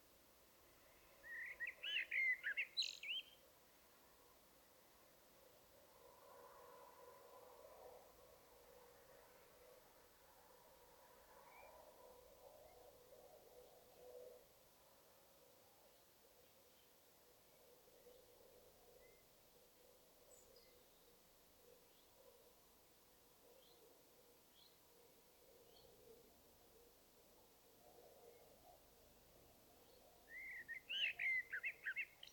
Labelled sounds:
Common Blackbird (Turdus merula)
- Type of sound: song